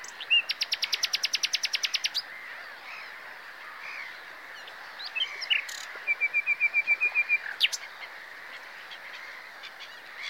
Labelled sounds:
Common Nightingale (Luscinia megarhynchos)
- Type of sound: song